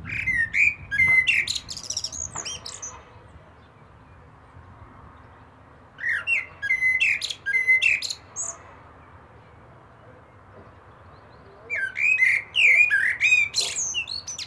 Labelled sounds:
Common Blackbird (Turdus merula)
- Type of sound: song